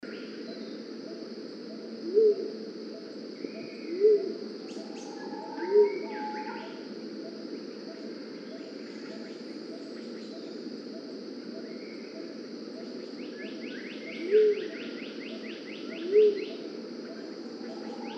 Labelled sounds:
Black-chinned Fruit Dove (Ptilinopus leclancheri)
- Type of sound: song
- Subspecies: leclancheri
- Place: Nug-As Forest, Alcoy, Cebu, Central Visayas, Philippines
- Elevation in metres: 750
- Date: 2020-03-03 08:24